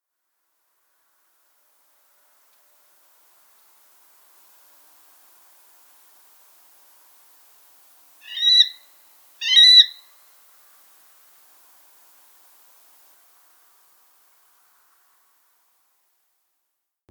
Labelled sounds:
Little Grebe (Tachybaptus ruficollis)
- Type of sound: flight call, nocturnal flight call
- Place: Arnhem, Arnhem, Gelderland, Netherlands
- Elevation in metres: 10
- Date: 2019-03-21 00:56